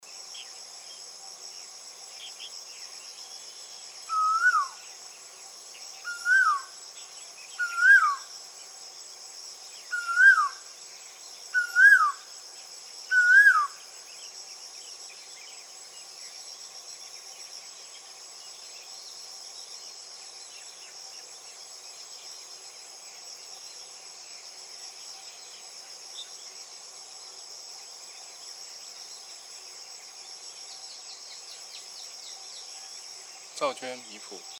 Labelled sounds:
Asian Koel (Eudynamys scolopaceus)
- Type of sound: song
- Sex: male
- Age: adult
- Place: Maipo, Hong Kong, China
- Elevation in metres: 0
- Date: 2017-06-23 06:00